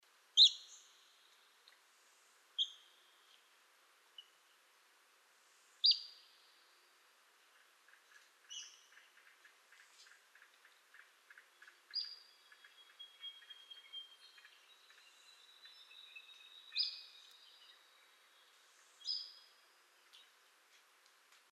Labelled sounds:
Yellow-bellied Flycatcher (Empidonax flaviventris)
- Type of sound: call
- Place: Campamento El Triunfo, Chiapas, Mexico
- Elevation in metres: 2000
- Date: 2015-03-25 10:05
- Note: some added tone or phraseology to first couple of calls; primary forest; wintering bird